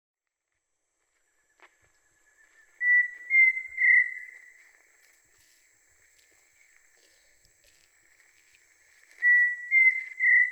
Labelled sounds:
Pheasant Cuckoo (Dromococcyx phasianellus)
- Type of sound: song
- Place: Pipeline Road, Panama
- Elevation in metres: 70
- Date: 2014-03-13 08:30